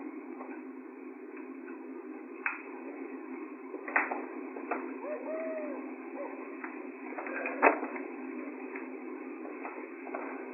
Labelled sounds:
Eurasian Collared Dove (Streptopelia decaocto)